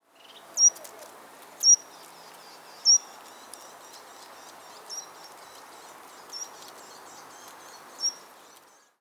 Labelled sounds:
Short-toed Treecreeper (Certhia brachydactyla)
- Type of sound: call
- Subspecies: brachydactyla
- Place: Puerto de Navacerrada, Cercedilla, Comunidad de Madrid, Spain
- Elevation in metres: 1700
- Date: 2016-08-17 09:00